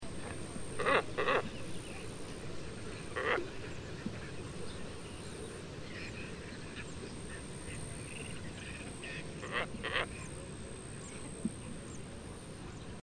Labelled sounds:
Glossy Ibis (Plegadis falcinellus)
- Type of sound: flight call
- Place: Embut, Delta de l'Ebre, Catalunya, Spain
- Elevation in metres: 0
- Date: 2015-07-19 19:30